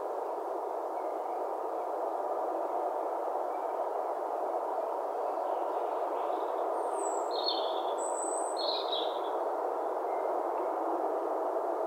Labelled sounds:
European Robin (Erithacus rubecula)
- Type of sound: song